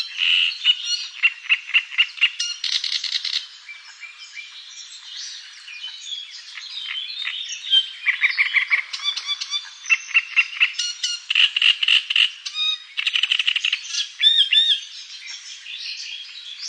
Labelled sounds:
Great Reed Warbler (Acrocephalus arundinaceus)
- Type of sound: song